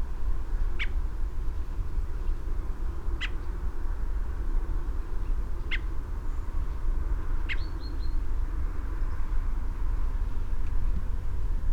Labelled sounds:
Redwing (Turdus iliacus)